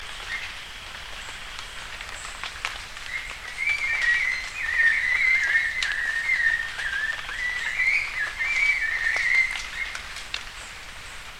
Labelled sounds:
Blue-bellied Parrot (Triclaria malachitacea)
- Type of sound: call
- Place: Ubatuba - Folha Seca road, Sao Paulo, Brazil
- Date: 2004-07-23 08:15
- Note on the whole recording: ID certainty 100%. (Archiv. tape 321 side B track 28 seq. A)